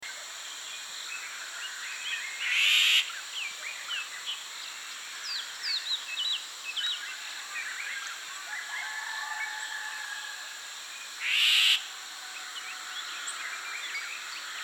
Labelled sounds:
Waller's Starling (Onychognathus walleri)
- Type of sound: call
- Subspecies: walleri
- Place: Amani Mountain Reserve, Tanga, Tanzania
- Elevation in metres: 1100
- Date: 2017-10-16 07:28